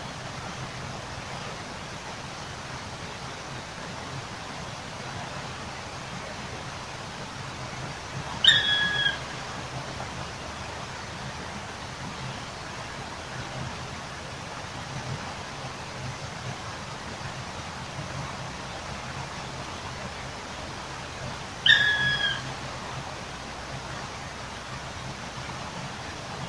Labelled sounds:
Black Woodpecker (Dryocopus martius)